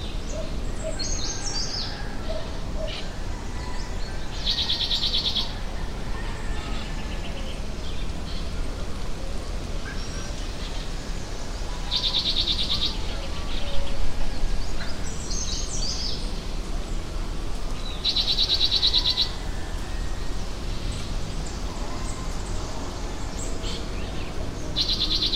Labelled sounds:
San Andres Vireo (Vireo caribaeus)
- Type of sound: song